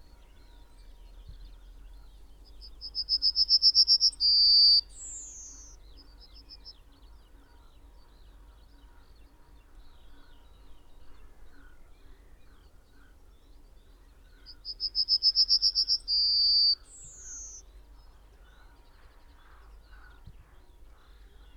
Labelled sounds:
Yellowhammer (Emberiza citrinella)
- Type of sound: song